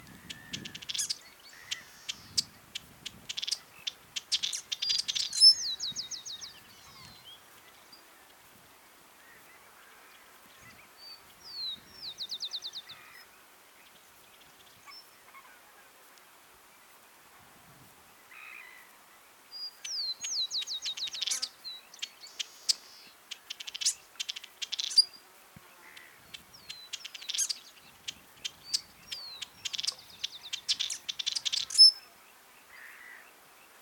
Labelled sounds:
Dinelli's Doradito (Pseudocolopteryx dinelliana)
- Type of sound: song
- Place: Miramar, San Justo Department, Cordoba, Argentina
- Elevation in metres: 70
- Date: 2022-12-17 09:00